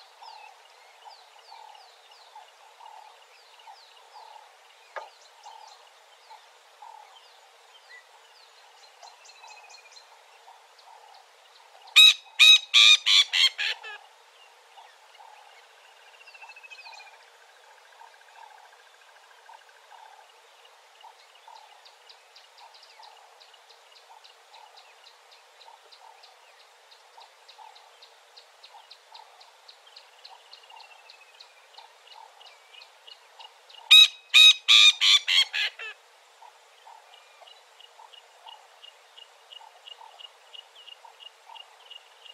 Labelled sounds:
Coqui Francolin (Campocolinus coqui)
- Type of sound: song